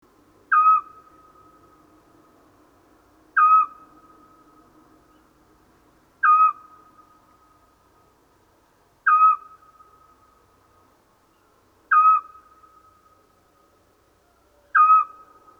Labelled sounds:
Eurasian Scops Owl (Otus scops)
- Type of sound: song
- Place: Tierra de Trujillo (near Trujillo), Cáceres, Extremadura, Spain
- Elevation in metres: 550
- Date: 2012-03-25 06:00